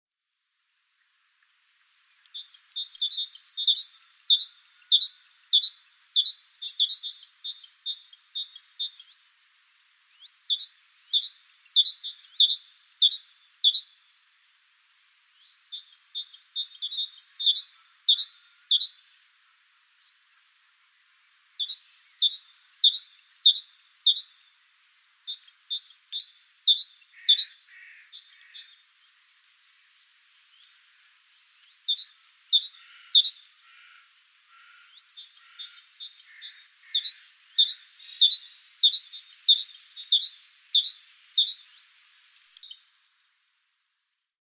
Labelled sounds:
Great Tit (Parus major)
- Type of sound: call, song
- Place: Laarne, East Flanders, Flemish Region, Belgium
- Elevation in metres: 4
- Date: 2013-04-21 09:30
- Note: Locatie: Kalkense Meersen, Molenmeers